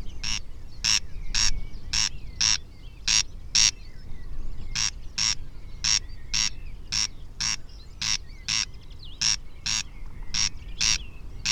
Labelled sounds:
Corn Crake (Crex crex)
- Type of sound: song